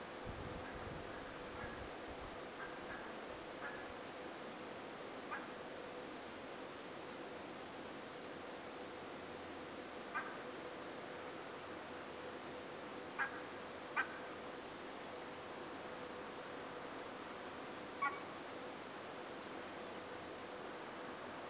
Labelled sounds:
Barnacle Goose (Branta leucopsis)
- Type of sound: flight call, nocturnal flight call
- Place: Wijk bij Duurstede, Utrecht, Netherlands
- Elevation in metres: 4
- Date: 2019-04-19 2:55